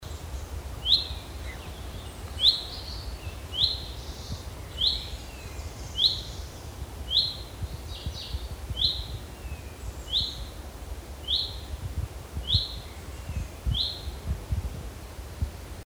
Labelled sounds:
Common Chaffinch (Fringilla coelebs)
- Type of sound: intermediate raincall
- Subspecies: coelebs
- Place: Hallands Väderö, Sweden
- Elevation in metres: 10
- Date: 2011-05-05 11:30